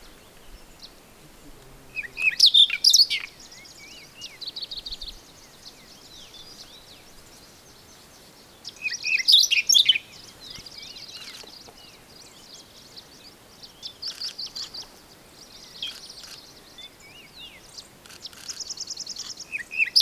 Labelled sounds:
Siberian Rubythroat (Calliope calliope)
- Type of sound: song